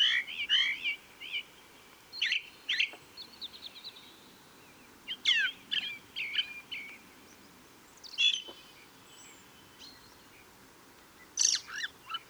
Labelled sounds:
Ring Ouzel (Turdus torquatus)
- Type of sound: song